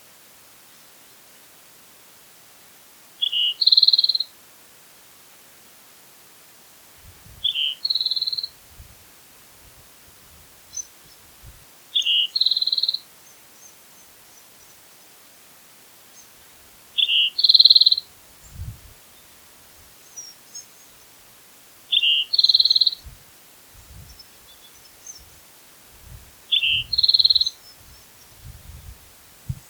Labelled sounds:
Spotted Towhee (Pipilo maculatus)
- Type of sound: song